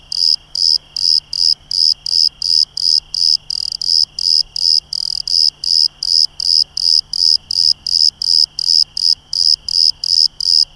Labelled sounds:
Eumodicogryllus bordigalensis
- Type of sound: calling song
- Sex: male
- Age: adult
- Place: Sardinia, Siniscola, S.Ubaldo, loc5, Italy
- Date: 1999-08-01
- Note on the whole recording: Calling song, 25°C, social: m